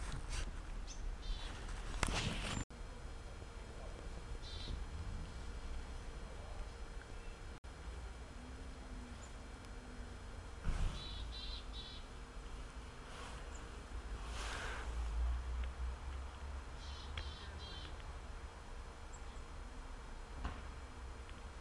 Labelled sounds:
Willow Tit (Poecile montanus)
- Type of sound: song
- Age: adult
- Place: Gmina Kęty (near Kęty), Powiat oświęcimski, Małopolskie, Poland
- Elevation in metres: 280
- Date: 2021-12-31 12:10
- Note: in conifers near the blocks with other tits